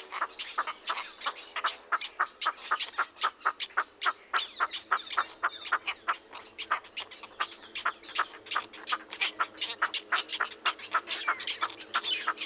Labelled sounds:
Western Cattle Egret (Bubulcus ibis)